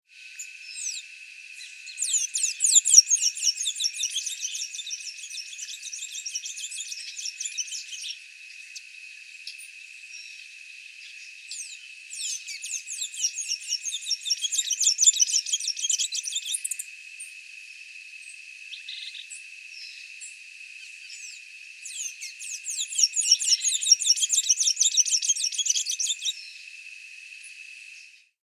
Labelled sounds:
Blue-grey Tanager (Thraupis episcopus)
- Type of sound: song
- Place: La Selva biological station, Heredia, Costa Rica
- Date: 2010-03-14 09:25
- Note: (Background: Euphonia)